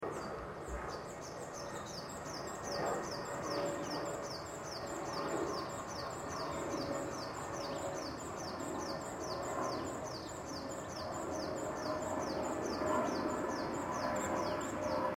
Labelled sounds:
Large-billed Scrubwren (Sericornis magnirostra)
- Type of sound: call
- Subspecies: magnirostra
- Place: Tweed Heads South, New South Wales, Australia
- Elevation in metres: 20
- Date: 2013-07-02 09:00
- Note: A bird calling from scrub while a plane is flying overhead